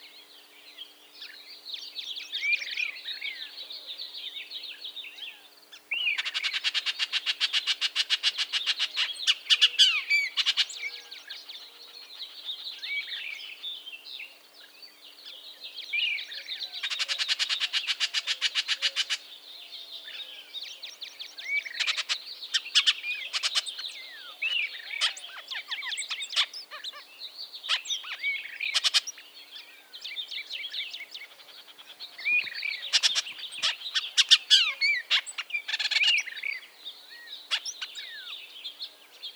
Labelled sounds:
Bullock's Oriole (Icterus bullockii)